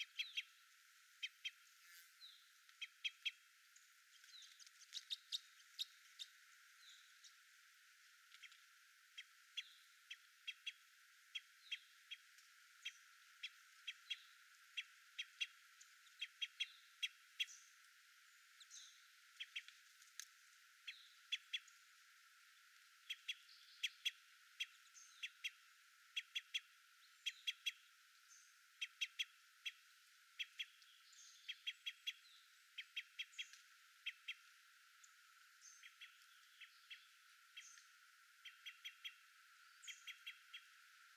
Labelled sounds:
Red Crossbill (Loxia curvirostra)
- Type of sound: call